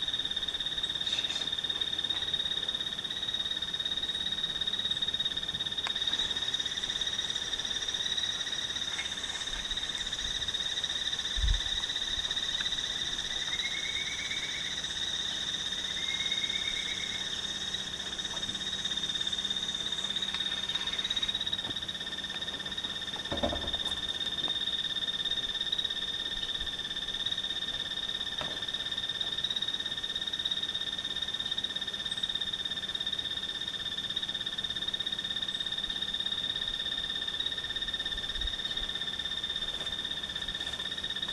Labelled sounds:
Santa Marta Tapaculo (Scytalopus sanctaemartae)
- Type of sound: song